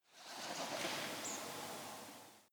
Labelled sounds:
Tree Pipit (Anthus trivialis)
- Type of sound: flight call
- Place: Cordes-sur-Ciel, Tarn, Occitanie, France
- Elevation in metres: 280
- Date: 2020-04-03 07:30